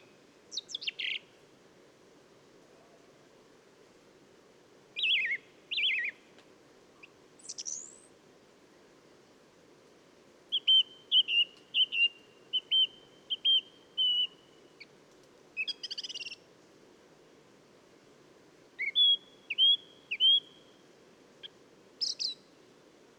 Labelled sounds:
Song Thrush (Turdus philomelos)
- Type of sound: song